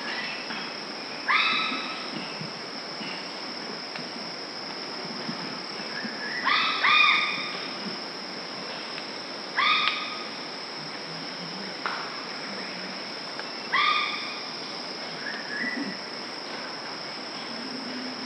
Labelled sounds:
Grey Crow (Corvus tristis)